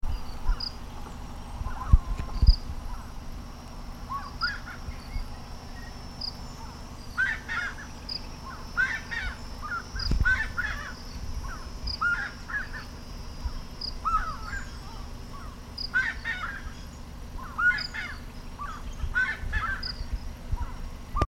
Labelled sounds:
Giant Wood Rail (Aramides ypecaha)
- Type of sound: call
- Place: Iporá, State of Goiás, Brazil
- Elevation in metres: 600
- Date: 2017-05-13 08:19
- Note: Edge of GO-060 highway. In the mango feet cup Mangifera indica L., with Jefferson E. Silveira Miranda and Adryhano dos Santos